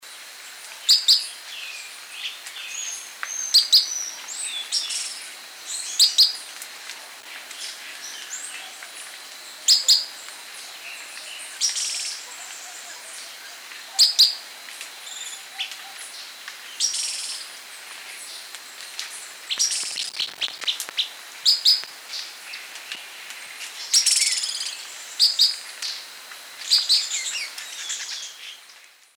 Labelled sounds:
Scaled Antbird (Drymophila squamata)
- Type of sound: call
- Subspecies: stictocorypha
- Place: Ubatuba, SP. Corcovado, Brazil
- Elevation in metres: 40
- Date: 1995-06-15 06:50
- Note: Coastal humid forest